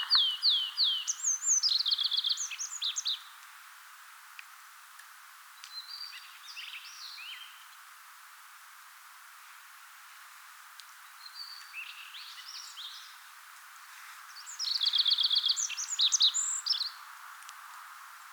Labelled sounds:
Olive-backed Pipit (Anthus hodgsoni)
- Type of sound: song